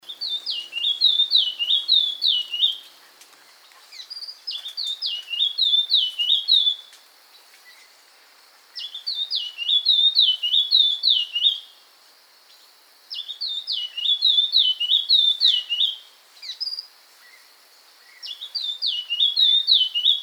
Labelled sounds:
Olivaceous Greenlet (Hylophilus olivaceus)
- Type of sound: song
- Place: Afluente, San Martin, Peru
- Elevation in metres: 1400
- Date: 2013-07-01 09:30
- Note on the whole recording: Agitated song in response to playback from same bird as in XC144642, about 4m up in roadside second growth at edge of clearing